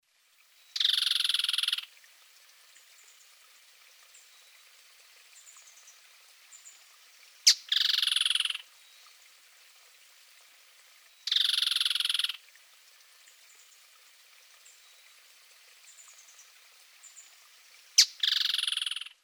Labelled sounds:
Ash-colored Tapaculo (Myornis senilis)
- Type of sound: alarm call
- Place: Napo: 'Cabañas San Isidro', 1-2 km SW Cosanga, Ecuador
- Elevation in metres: 2050